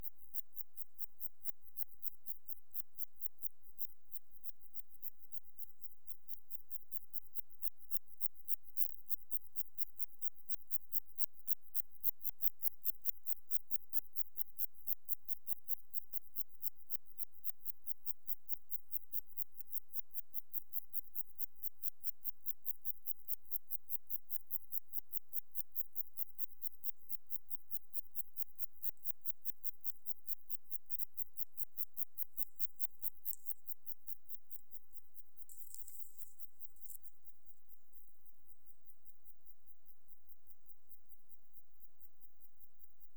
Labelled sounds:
Basque Bush-cricket (Zeuneriana abbreviata)
- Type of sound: calling song
- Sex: male
- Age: adult
- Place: (Pyrénées Atlantiques) Buzy, Tourbiere d’ Ourte et Serruse, 8-VIII-2020 – loc 1, France
- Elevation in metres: 368
- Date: 2020-08-08 12:14